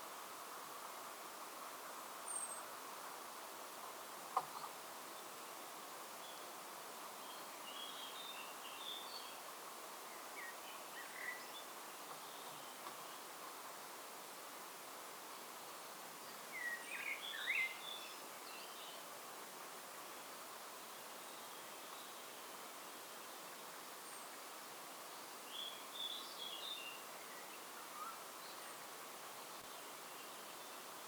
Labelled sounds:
European Robin (Erithacus rubecula)
- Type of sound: call